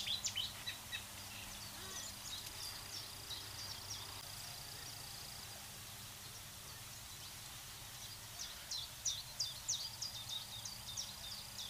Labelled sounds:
African Reed Warbler (Acrocephalus baeticatus)
- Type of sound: song